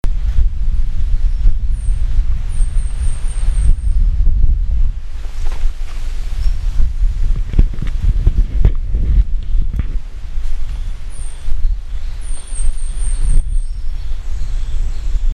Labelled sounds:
Dotted Tanager (Ixothraupis varia)
- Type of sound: song
- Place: Tunnel near Tarapoto, San Martin, Peru
- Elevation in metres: 800
- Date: 2006-09-26 08:00
- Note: Id by Dan Lane. Here, you don't hear the introduction notes as in XC14925. Much traffic on this road, but managed to get a few good shots during 5 mins of recording